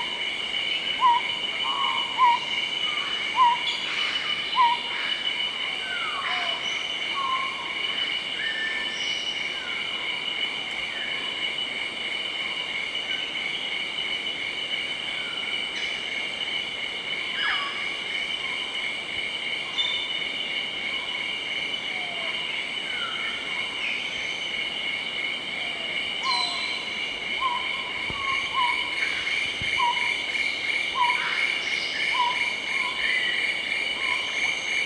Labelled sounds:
Sao Tome Scops Owl (Otus hartlaubi)
- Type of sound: song